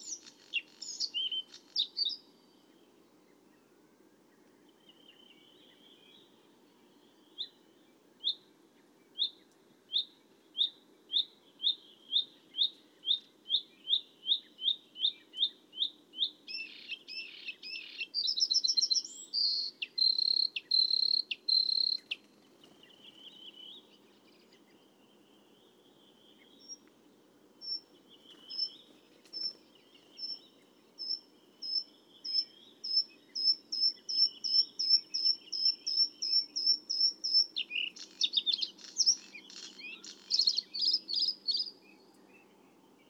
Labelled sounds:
Bluethroat (Luscinia svecica)
- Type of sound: song